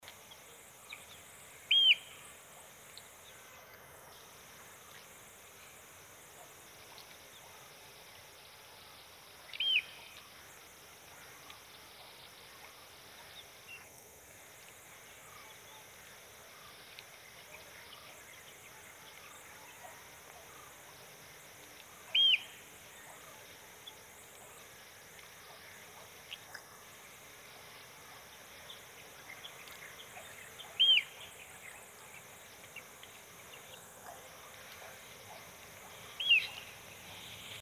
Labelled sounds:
Eurasian Oystercatcher (Haematopus ostralegus)
- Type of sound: call
- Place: Agshi Mudflats, North Goa, Goa, India
- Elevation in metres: 0
- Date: 2016-01-12 07:30
- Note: Recorded on Samsung S4 mobile